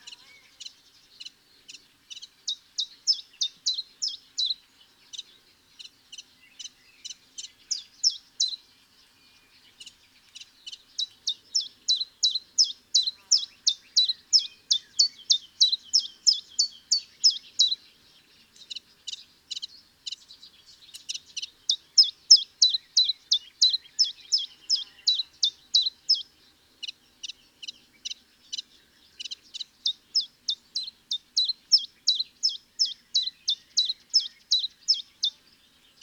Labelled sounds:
Common Chiffchaff (Phylloscopus collybita)
- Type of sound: song